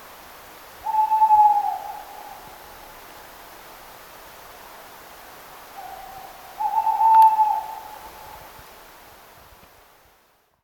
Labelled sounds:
Tawny Owl (Strix aluco)
- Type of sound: song